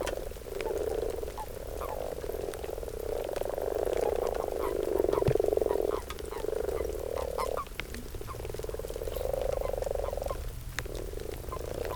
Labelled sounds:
Common Frog (Rana temporaria)
- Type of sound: advertisement call